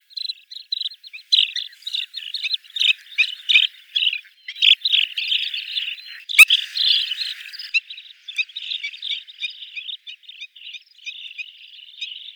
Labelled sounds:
Curlew Sandpiper (Calidris ferruginea)
- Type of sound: flight call
- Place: Comuna Istria, Județul Constanța, Romania
- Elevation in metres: 30
- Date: 2014-05-06 17:30